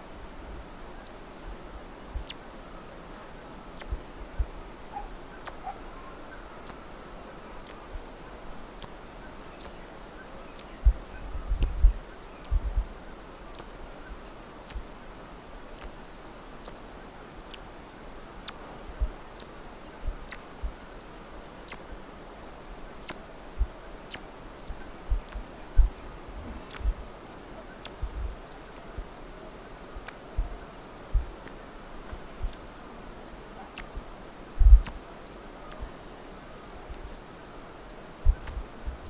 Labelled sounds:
Chestnut-headed Tesia (Cettia castaneocoronata)
- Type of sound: song